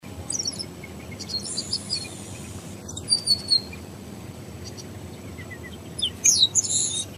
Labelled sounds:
Chestnut-capped Blackbird (Chrysomus ruficapillus)
- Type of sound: call, song
- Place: Rio Piaçaguera, Cubatão, São Paulo, Brazil
- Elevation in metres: 0
- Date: 2010-11-24 07:30